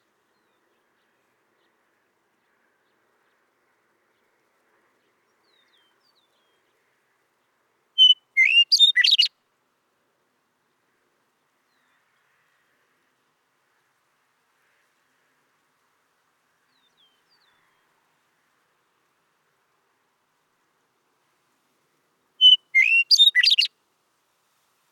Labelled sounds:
Western Meadowlark (Sturnella neglecta)
- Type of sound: song